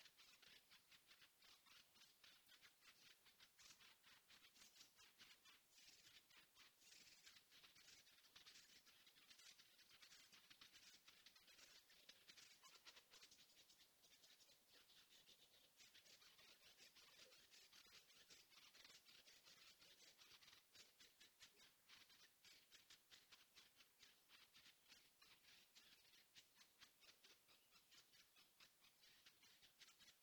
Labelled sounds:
Eurasian Reed Warbler (Acrocephalus scirpaceus)
- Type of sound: song